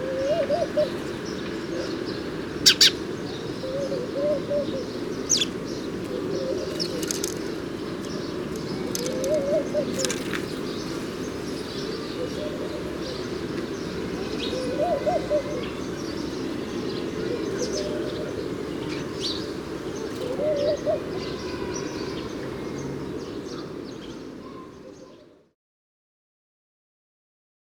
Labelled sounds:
Laughing Dove (Spilopelia senegalensis)
- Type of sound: song